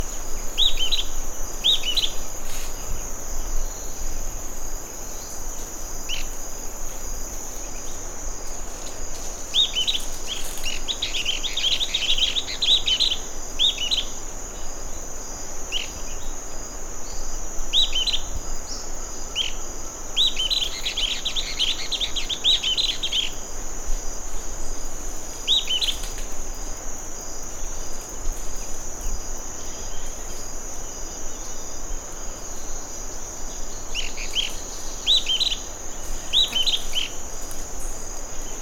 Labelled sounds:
Sooty-headed Tyrannulet (Phyllomyias griseiceps)
- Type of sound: song
- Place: El Triangulo, Peru
- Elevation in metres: 900
- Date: 2016-10-15 16:00